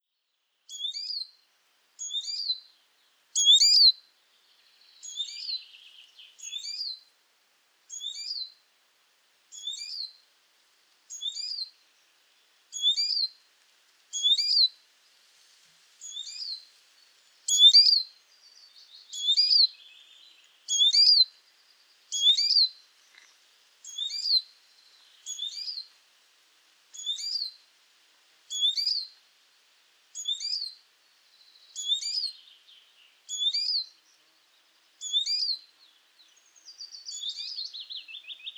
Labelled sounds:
Eurasian Siskin (Spinus spinus)
- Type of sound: alarm call, call
- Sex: male
- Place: Kärevere, Tartu, Tartu maakond, Estonia
- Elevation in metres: 50
- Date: 2021-06-09 09:00